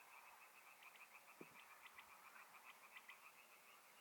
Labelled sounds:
Common Quail (Coturnix coturnix)
- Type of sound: song
- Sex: male
- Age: adult
- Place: Ponthoile, Somme, Hauts-de-France, France
- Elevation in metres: 10
- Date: 2020-05-22 00:03
- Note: Background of Hyla arborea